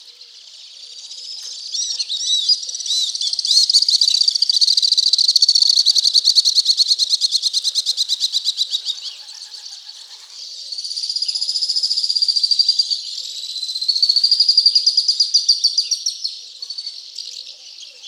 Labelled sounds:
Alpine Swift (Tachymarptis melba)
- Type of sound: call, flight call, song, long calls, short calls
- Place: Campo Arañuelo (near Toril), Cáceres, Extremadura, Spain
- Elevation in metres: 220
- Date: 2018-07-01 19:00